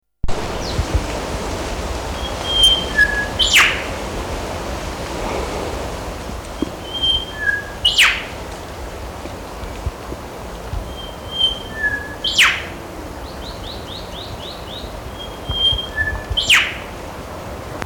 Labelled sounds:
Tongan Whistler (Pachycephala jacquinoti)
- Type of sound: song
- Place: Mount Talau National Park, Vava'u Island, Tonga
- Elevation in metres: 40
- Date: 2010-09-12